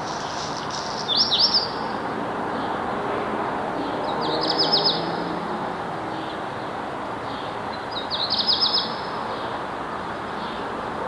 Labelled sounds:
Black Redstart (Phoenicurus ochruros)
- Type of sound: song